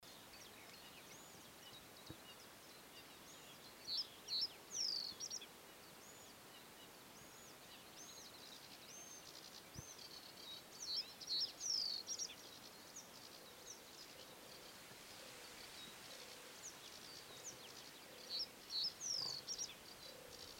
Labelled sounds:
Common Reed Bunting (Emberiza schoeniclus)
- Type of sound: song
- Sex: male
- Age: adult
- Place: Noyelles-sur-Mer, Somme, Hauts-de-France, France
- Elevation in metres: 0
- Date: 2020-06-21 12:00